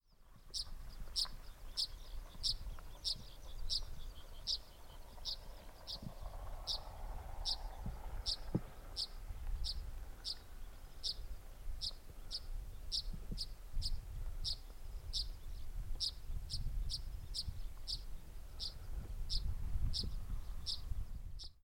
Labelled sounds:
Blyth's Pipit (Anthus godlewskii)
- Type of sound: alarm call
- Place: Yolyn Am, Mongolia
- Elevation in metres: 2300
- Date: 2019-07-11 19:30
- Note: Agitation calls of bird with nest or dependent young nearby on grassy slope